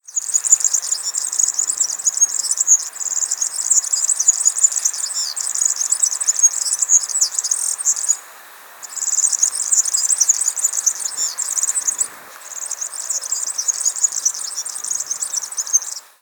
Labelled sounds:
European Serin (Serinus serinus)
- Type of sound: song
- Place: Avenida Artur Soares, São Vicente, Braga, Portugal
- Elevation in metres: 180
- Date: 2022-01-26 11:27